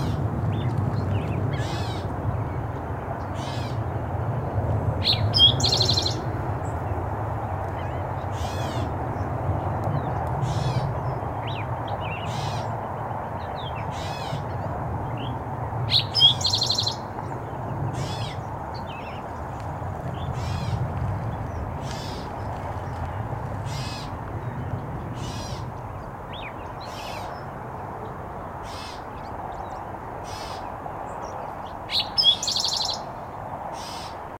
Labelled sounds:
Eastern Towhee (Pipilo erythrophthalmus)
- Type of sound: song